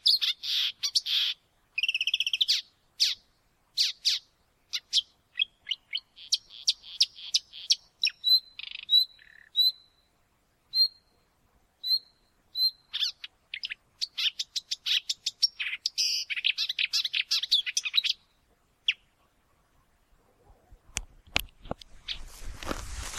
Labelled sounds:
Marsh Warbler (Acrocephalus palustris)
- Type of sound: song